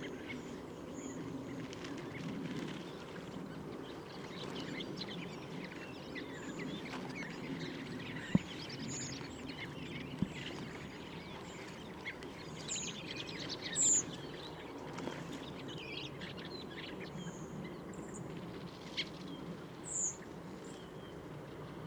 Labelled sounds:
Redwing (Turdus iliacus)